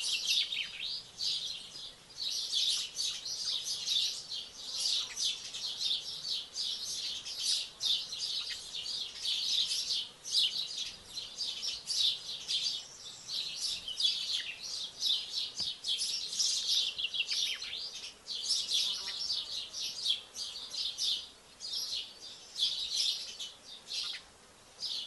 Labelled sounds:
House Sparrow (Passer domesticus)